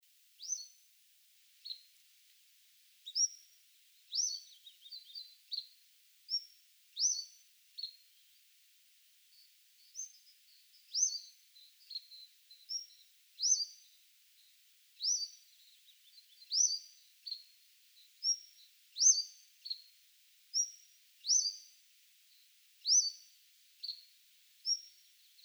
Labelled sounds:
Cordilleran Flycatcher (Empidonax occidentalis)
- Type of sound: song
- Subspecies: hellmayri
- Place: South Fork Cave Creek Canyon, Chiricahua Mountains, Cochise County, Arizona, United States
- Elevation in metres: 1700
- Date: 2009-06-27 06:32
- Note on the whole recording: 3rd recording of second individual/territory recorded today